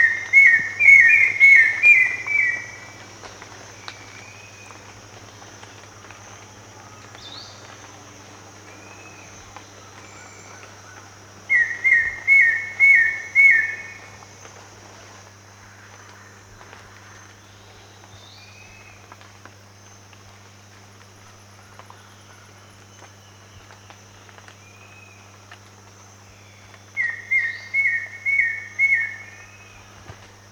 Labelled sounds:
White-shouldered Antbird (Percnostola melanoceps)
- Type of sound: song